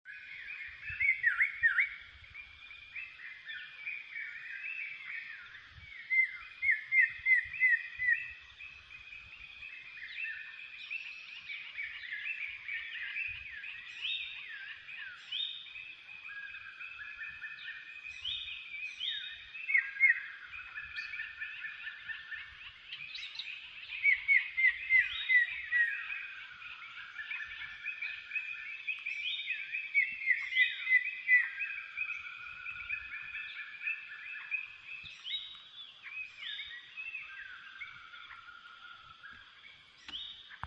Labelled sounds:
Rüppell's Robin-Chat (Cossypha semirufa)
- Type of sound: imitation, song
- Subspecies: intercedens
- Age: adult
- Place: Mandegee farm, oloitoktok, Kenya
- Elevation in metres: 1500
- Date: 2020-11-03 18:29
- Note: a bird mimicking several birds and also other rüppel's robinchats are heard